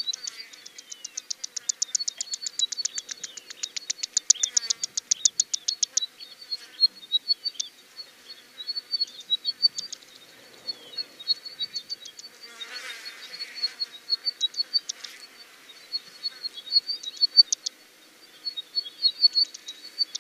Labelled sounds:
Cloud Cisticola (Cisticola textrix)
- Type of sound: song